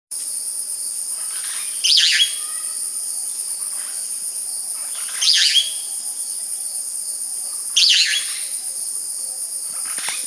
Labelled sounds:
Long-tailed Glossy Starling (Lamprotornis caudatus)
- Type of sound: call
- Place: Foundiougne, Fatick, Senegal
- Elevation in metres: 30
- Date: 2016-10-24 12:04